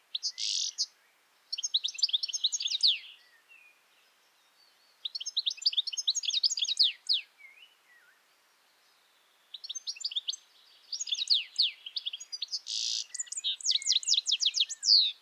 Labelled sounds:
European Goldfinch (Carduelis carduelis)